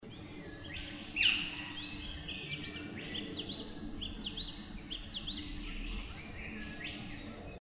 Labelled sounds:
Fairy Gerygone (Gerygone palpebrosa)
- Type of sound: call
- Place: Wongabel, Tablelands Regional, Queensland, Australia
- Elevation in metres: 800
- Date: 2010-10-06 09:30
- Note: the notes are repeated four times starting at 2 sec. In the forested region